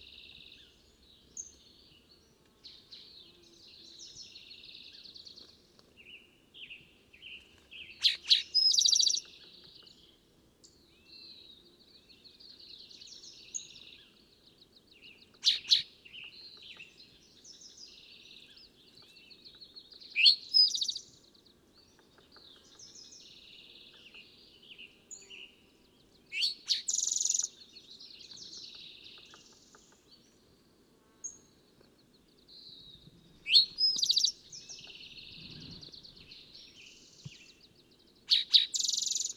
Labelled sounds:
Spotted Towhee (Pipilo maculatus)
- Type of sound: song